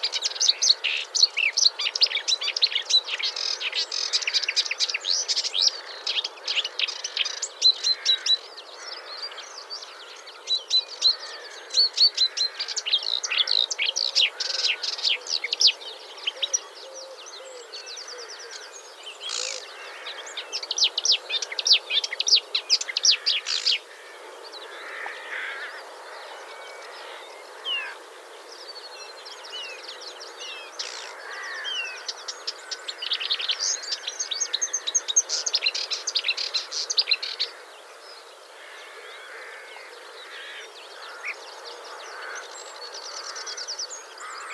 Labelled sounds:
Marsh Warbler (Acrocephalus palustris)
- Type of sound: song